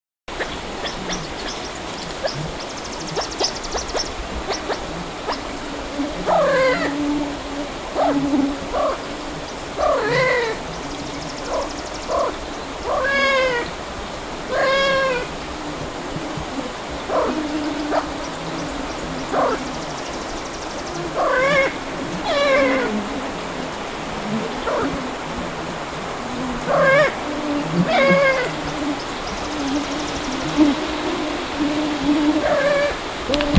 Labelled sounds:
Ruffed Grouse (Bonasa umbellus)
- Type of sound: alarm call
- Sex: female
- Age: adult
- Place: Bulkley-Nechako G, Bulkley-Nechako, British Columbia, Canada
- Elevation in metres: 900
- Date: 2021-06-16 11:25
- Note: Audio: normalized with HPF (80Hz) Habitat: forest edge of logged off area with aspen dominant